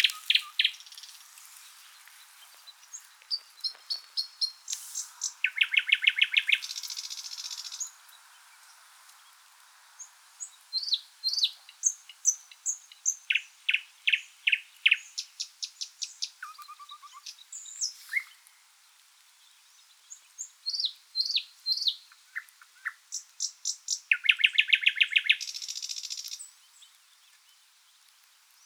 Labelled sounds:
Thrush Nightingale (Luscinia luscinia)
- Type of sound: song
- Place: Unteres Odertal (Nationalpark)--Heuzugwiesen, Germany
- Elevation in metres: 0
- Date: 2023-05-30 19:00